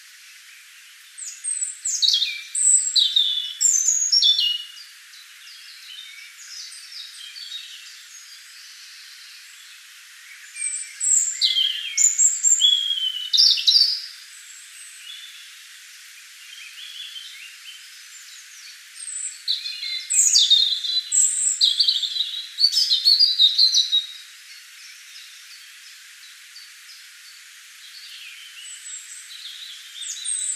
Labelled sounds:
European Robin (Erithacus rubecula)
- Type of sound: song
- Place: Montardon, Pyrénées-Atlantiques, Aquitaine, France
- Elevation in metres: 200
- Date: 2013-06-14 09:00